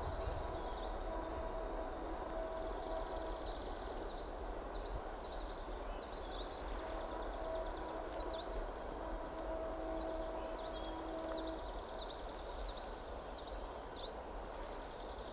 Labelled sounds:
Yellow-browed Warbler (Phylloscopus inornatus)
- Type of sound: song